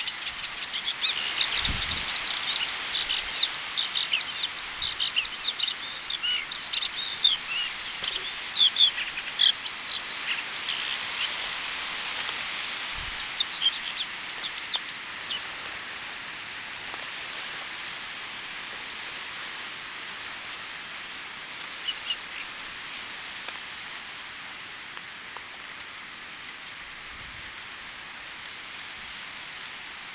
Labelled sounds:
Paddyfield Warbler (Acrocephalus agricola)
- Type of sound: song